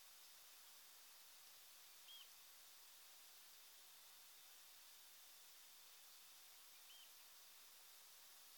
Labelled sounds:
Eurasian Oystercatcher (Haematopus ostralegus)
- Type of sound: flight call
- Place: Garraf (near Vilanova i la Geltrú), Barcelona, Catalunya, Spain
- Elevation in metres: 20
- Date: 2020-03-23 00:00